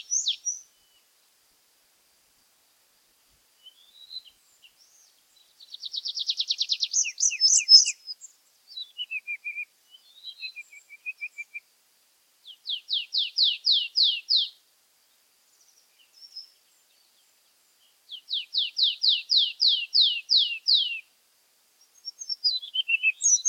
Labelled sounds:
Semicollared Flycatcher (Ficedula semitorquata)
- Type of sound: song